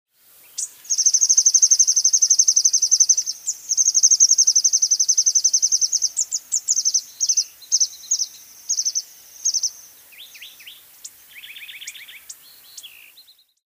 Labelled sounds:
American Bushtit (Psaltriparus minimus)
- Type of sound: alarm call, call
- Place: Mark Lee Dr, Jamul, San Diego County, California, United States
- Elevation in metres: 700
- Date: 2020-04-02 08:41
- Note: Mostly an alarm call due to a Cooper's Hawk landing nearby